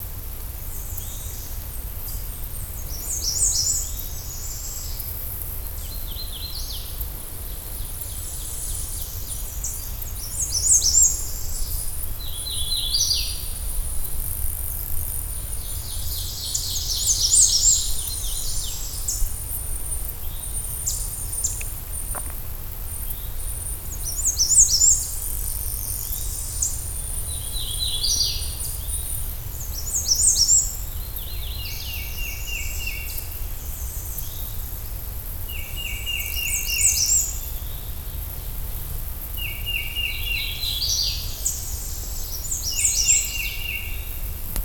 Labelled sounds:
Black-and-white Warbler (Mniotilta varia)
- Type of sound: song
- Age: adult
- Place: Rileyville, Page County, Virginia, United States
- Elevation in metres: 850
- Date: 2023-04-29 12:58